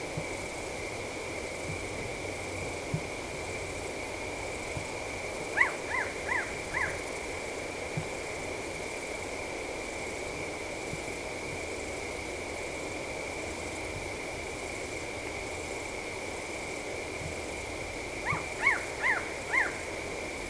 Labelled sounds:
Northern Pygmy Owl (Glaucidium californicum)
- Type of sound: call